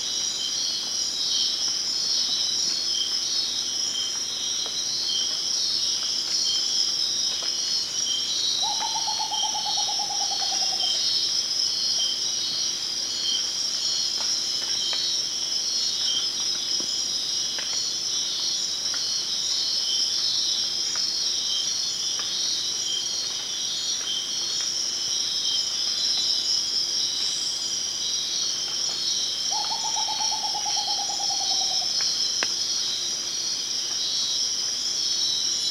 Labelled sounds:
Rufous Potoo (Nyctibius bracteatus)
- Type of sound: song